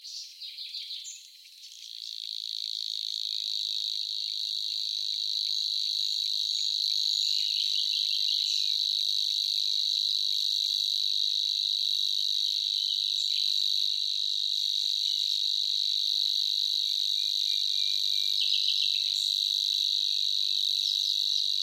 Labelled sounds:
Savi's Warbler (Locustella luscinioides)
- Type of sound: song
- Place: Cudrefin, Broye-Vully, Vaud, Switzerland
- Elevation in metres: 440
- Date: 2015-04-20 06:30